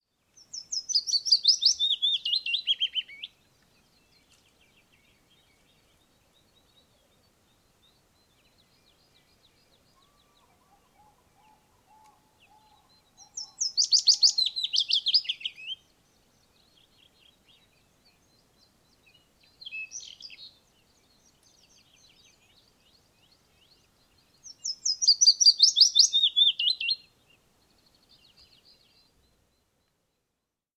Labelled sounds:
Willow Warbler (Phylloscopus trochilus)
- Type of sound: song
- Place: Hössjö, Umeå, Västerbottens län, Sweden
- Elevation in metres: 80
- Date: 2020-05-23 06:00